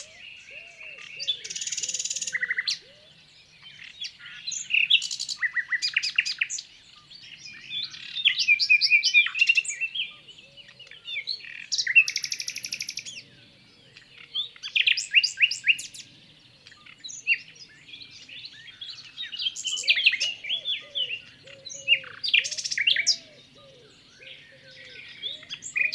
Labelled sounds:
Common Nightingale (Luscinia megarhynchos)
- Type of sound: song